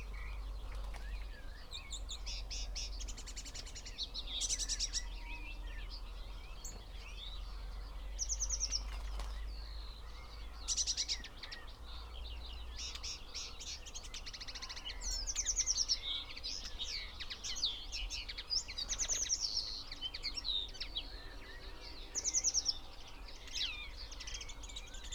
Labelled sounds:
Willow Warbler (Phylloscopus trochilus)
- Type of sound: song